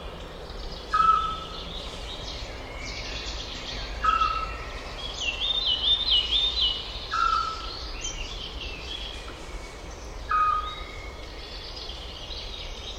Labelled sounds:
Eurasian Scops Owl (Otus scops)
- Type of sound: song